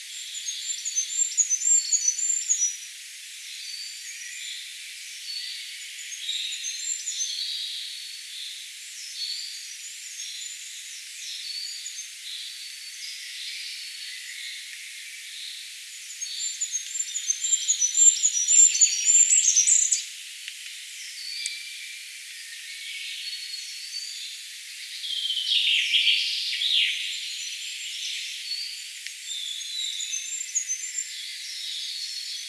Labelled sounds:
Goldcrest (Regulus regulus)
- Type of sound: song
- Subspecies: regulus
- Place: Germany Amberg-Sulzbach (near Schmidmühlen), Upper Palatinate, Bavaria, Germany
- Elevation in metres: 440
- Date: 2013-05-04 18:23